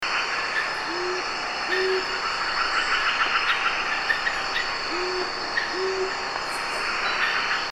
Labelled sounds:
Papuan Hawk-Owl (Uroglaux dimorpha)
- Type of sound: song
- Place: Nimbokrang, Papua, Indonesia
- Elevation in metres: 70
- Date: 2014-07-27 06:50